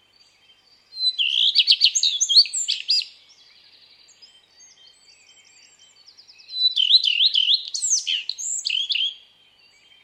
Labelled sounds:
Common Redstart (Phoenicurus phoenicurus)